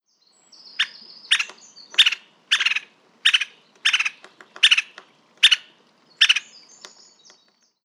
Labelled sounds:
White-backed Woodpecker (Dendrocopos leucotos)
- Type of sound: call
- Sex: male
- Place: Umeå stad, Västerbottens län, Sweden
- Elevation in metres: 10
- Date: 2018-04-17 07:30
- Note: Excerpt from longer recording (XC411234)